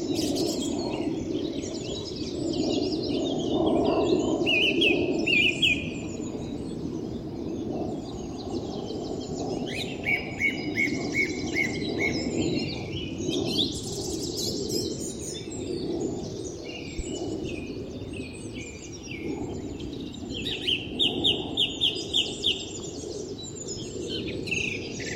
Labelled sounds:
Song Thrush (Turdus philomelos)
- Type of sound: song